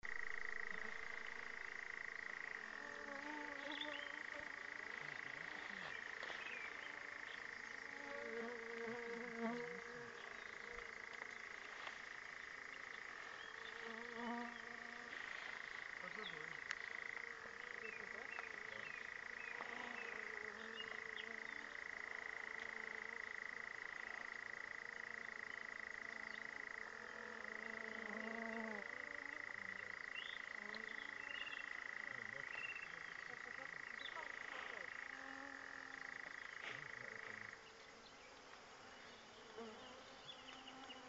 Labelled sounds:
European Nightjar (Caprimulgus europaeus)
- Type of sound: song
- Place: Poretskiy rayon, Chuvashia, Russian Federation
- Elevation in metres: 70
- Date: 2013-06-10 23:30